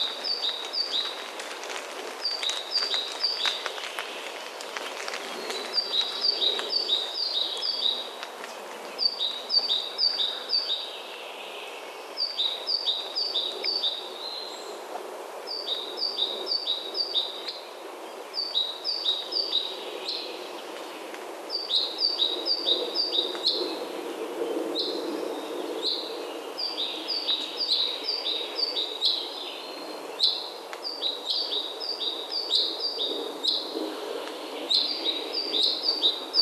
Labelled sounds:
Great Tit (Parus major)
- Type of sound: song